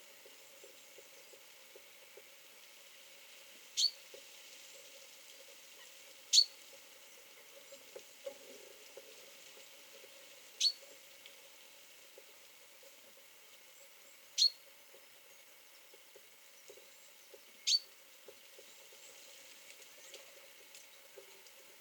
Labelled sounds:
Common Chaffinch (Fringilla coelebs)
- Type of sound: call
- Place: Tacumshin Lake (East End), County Wexford, Ireland
- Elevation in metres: 0
- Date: 2024-02-04 07:30